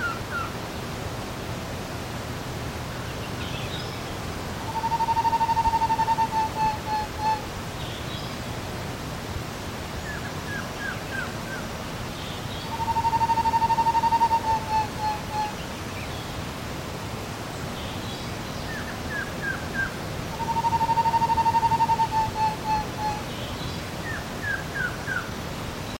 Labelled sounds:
Rufous-and-white Wren (Thryophilus rufalbus)
- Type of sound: song